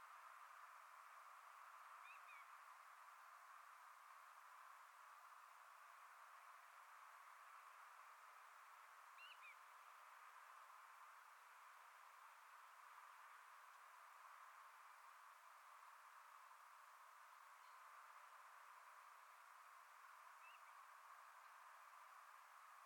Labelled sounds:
Bar-tailed Godwit (Limosa lapponica)
- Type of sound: flight call
- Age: adult
- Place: Topsham, Devon, England, United Kingdom
- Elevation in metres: 10
- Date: 2021-04-15 21:30